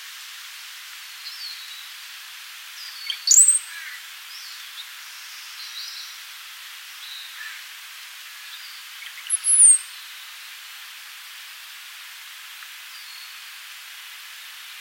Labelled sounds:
Brown-headed Cowbird (Molothrus ater)
- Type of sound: song